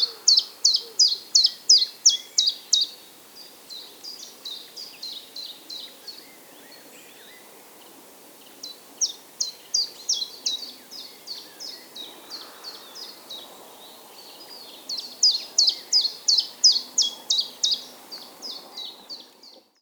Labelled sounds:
Common Chiffchaff (Phylloscopus collybita)
- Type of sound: song